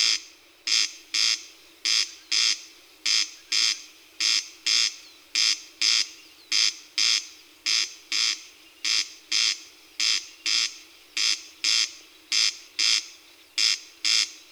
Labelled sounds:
Corn Crake (Crex crex)
- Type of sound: song